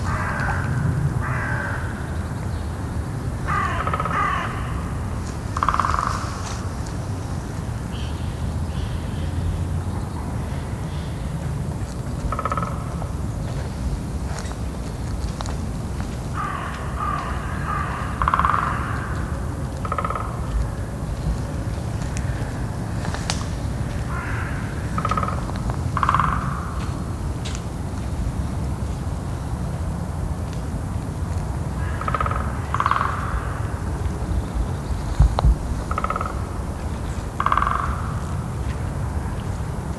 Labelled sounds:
Great Spotted Woodpecker (Dendrocopos major)
- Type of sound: drumming
- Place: Stammheim, Andelfingen, Zürich, Switzerland
- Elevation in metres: 460
- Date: 2021-01-30 09:36